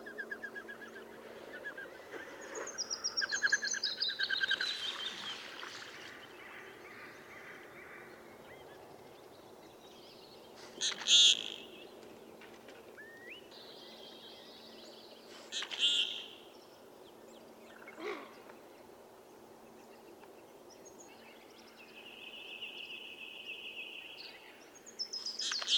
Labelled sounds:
Common Goldeneye (Bucephala clangula)